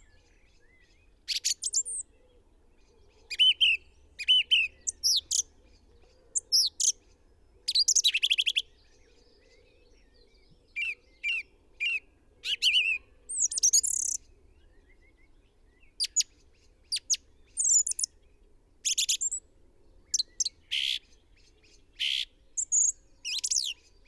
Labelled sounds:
Song Thrush (Turdus philomelos)
- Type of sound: song